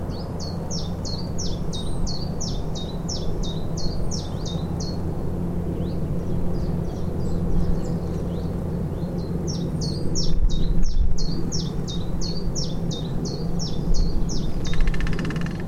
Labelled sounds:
Common Chiffchaff (Phylloscopus collybita)
- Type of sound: drumming, song
- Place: Antwerpen, Antwerpen, Vlaams Gewest, Belgium
- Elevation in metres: 0
- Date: 2015-04-12 10:00